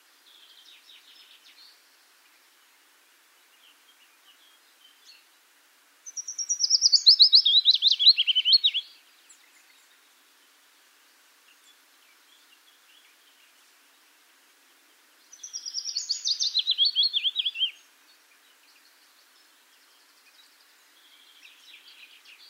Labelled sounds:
Willow Warbler (Phylloscopus trochilus)
- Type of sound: song